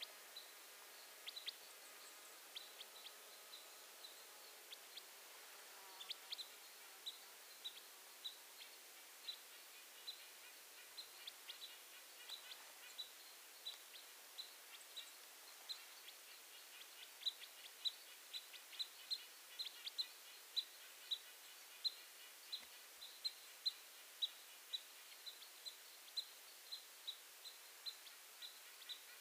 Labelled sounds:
Red Crossbill (Loxia curvirostra)